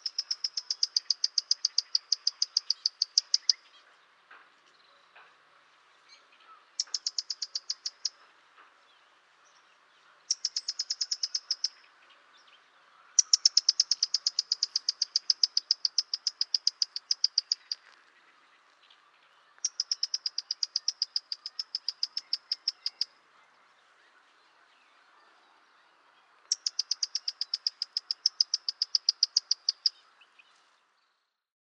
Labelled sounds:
Dusky-tailed Canastero (Pseudasthenes humicola)
- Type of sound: call